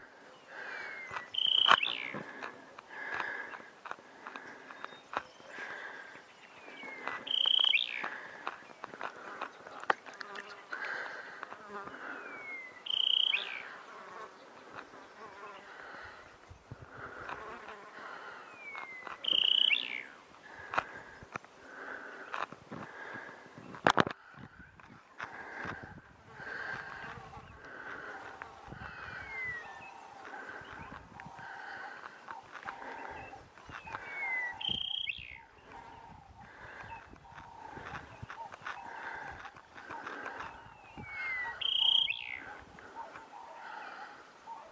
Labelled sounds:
African Rock Pipit (Anthus crenatus)
- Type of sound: song